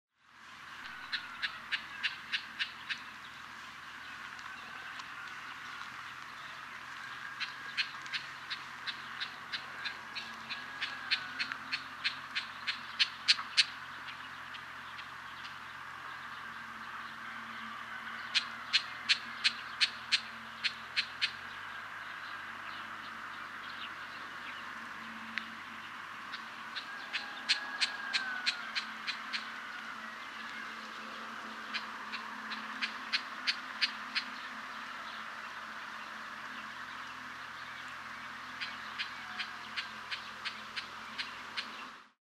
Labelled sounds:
Isabelline Shrike (Lanius isabellinus)
- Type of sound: call
- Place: Farmland around Ruoqiang, Xingjiang, China
- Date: 2019-07-20 06:45